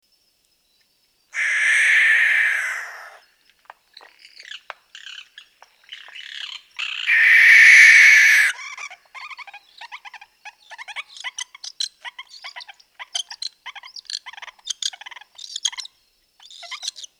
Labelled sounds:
Ashy-faced Owl (Tyto glaucops)
- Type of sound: call, song
- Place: El Aceitellar, Pedernales, Dominican Republic
- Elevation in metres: 950
- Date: 2016-02-13 06:00
- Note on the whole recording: natural vocalization; calls and 'song' from a pair of birds at the transition between broadleaf and pine forest, at the edge of a small clearing. These calls given as one member of the pair flew in to where (presumably) the other was already perched